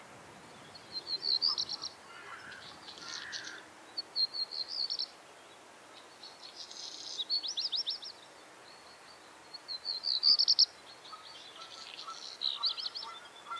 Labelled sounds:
Black Redstart (Phoenicurus ochruros)
- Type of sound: song
- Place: De Zoom - Kalmthoutse Heide (near Kalmthout), Antwerpen, Vlaanderen, Belgium
- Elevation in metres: 20
- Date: 2020-03-28 00:00